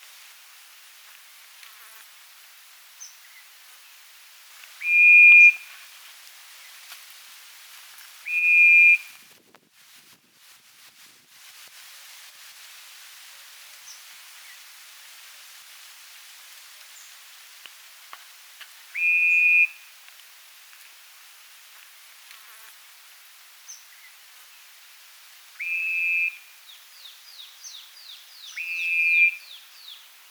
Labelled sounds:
Brubru (Nilaus afer)
- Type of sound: song
- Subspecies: afer
- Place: West Gonja, Northern Region, Ghana
- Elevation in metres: 240
- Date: 2018-05-03 07:30
- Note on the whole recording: Single male calling from small tree, about 4 meters above ground. Recorded about 1 km. from Mole NP airstrip in dry bushy area with small trees